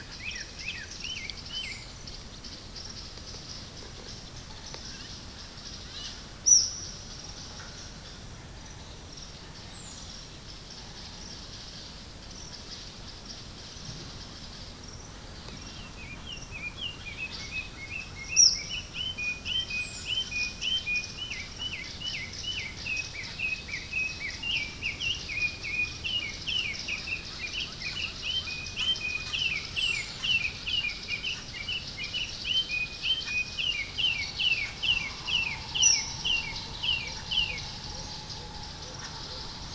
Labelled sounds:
African Thrush (Turdus pelios)
- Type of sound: song